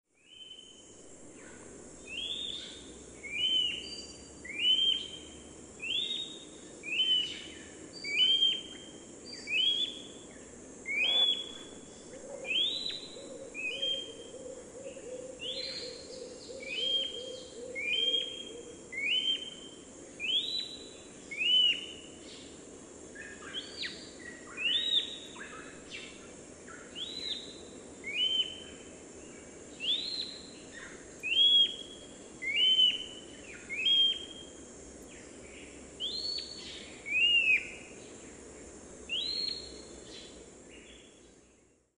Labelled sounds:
Samoan Starling (Aplonis atrifusca)
- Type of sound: song
- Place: Upolu, Vailima, Villa Vailima, Western Samoa
- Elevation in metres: 190
- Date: 2012-07-13 14:51
- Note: Bird singing from top strata on edge of secondary forest